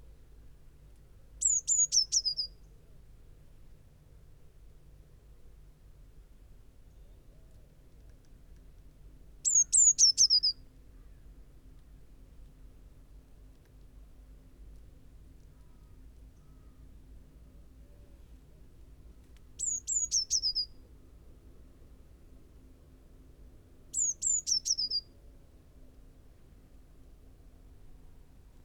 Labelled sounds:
Eurasian Blue Tit (Cyanistes caeruleus)
- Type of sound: call